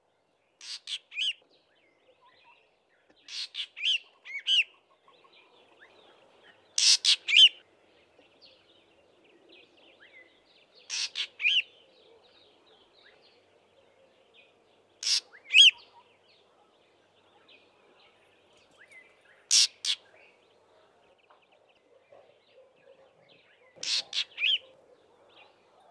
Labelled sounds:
Fork-tailed Drongo (Dicrurus adsimilis)
- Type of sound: song
- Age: adult
- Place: 12 Willeton Road (near Grahamstown), Western District, Eastern Cape, South Africa
- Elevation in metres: 600
- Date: 2021-02-18 09:30
- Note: Bird seen singing from a large tree in mid summer